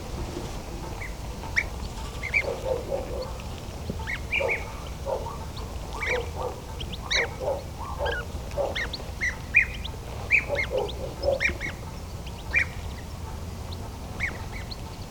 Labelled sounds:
European Bee-eater (Merops apiaster)
- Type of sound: flight call
- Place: Paludi, Province of Cosenza, Calabria, Italy
- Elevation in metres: 220
- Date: 2022-05-05 09:06